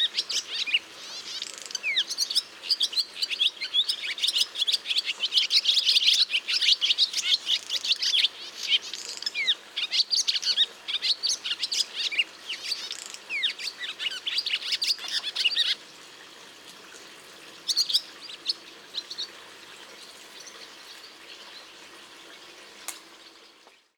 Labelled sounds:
Barn Swallow (Hirundo rustica)